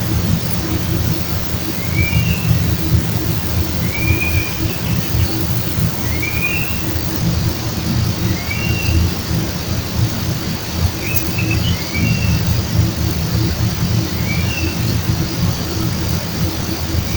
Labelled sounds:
Eurasian Stone-curlew (Burhinus oedicnemus)
- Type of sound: call
- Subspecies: oedicnemus
- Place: Cuenca Alta del Manzanares (near Soto del Real), Madrid, Comunidad de Madrid, Spain
- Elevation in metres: 950
- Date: 2020-04-13 04:30
- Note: Grabación realizada durante la noche en urbanización con zonas ajardinadas y colindante con pastizales. Se aprecia canto de otra ave, quizas Luscinia megarhynchos. Ligeramente amplificado el sonido